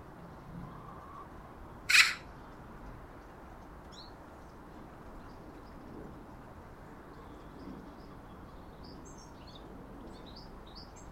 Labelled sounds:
Eurasian Magpie (Pica pica)
- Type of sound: call